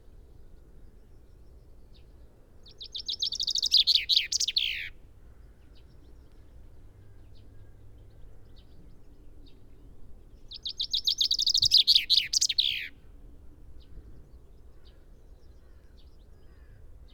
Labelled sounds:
Common Chaffinch (Fringilla coelebs)
- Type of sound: song
- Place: Ryedale District (near West Heslerton), North Yorkshire, England, United Kingdom
- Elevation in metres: 170
- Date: 2017-03-22 06:29